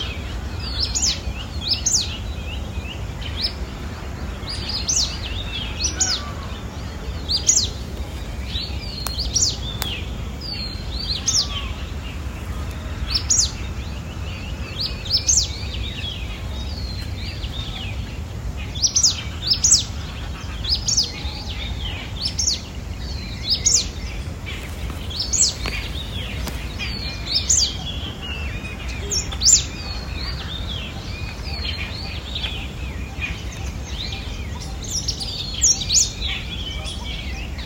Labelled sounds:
Tytler's Leaf Warbler (Phylloscopus tytleri)
- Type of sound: song